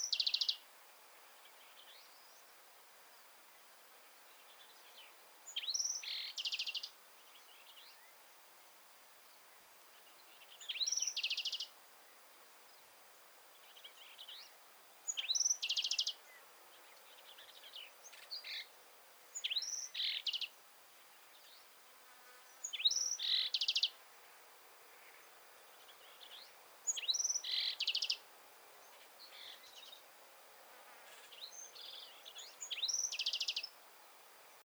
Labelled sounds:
Black-throated Sparrow (Amphispiza bilineata)
- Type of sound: song